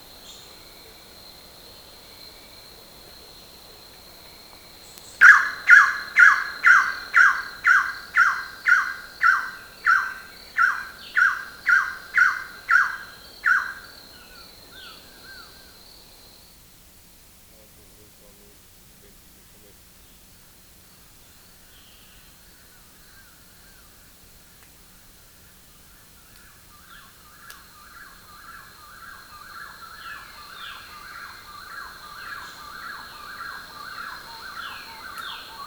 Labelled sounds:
Chestnut Wood Quail (Odontophorus hyperythrus)
- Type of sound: song
- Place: Parque Regional Barbas-Bremen, Filandia, Quindio. Sector Barbas, Colombia
- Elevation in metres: 1800
- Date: 2009-06-19 06:30
- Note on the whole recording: Ref: PNR Barbas 004B 1110. Bosque montano bajo. Vocalización Natural. Grabaciones realizadas junto con Pedro Jose Cardona Camacho